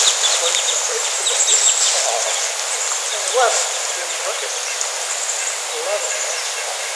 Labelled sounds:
Red Crossbill (Loxia curvirostra)
- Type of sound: flight call
- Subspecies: benti
- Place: MacCready Reserve, Liberty Township, Jackson County, Michigan, United States
- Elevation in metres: 320
- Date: 2024-01-04 14:14